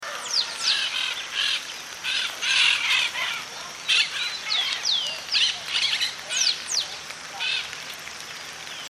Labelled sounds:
Peach-fronted Parakeet (Eupsittula aurea)
- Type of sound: song
- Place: Viçosa, Minas Gerais, Brazil
- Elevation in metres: 800
- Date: 2013-12-11 08:00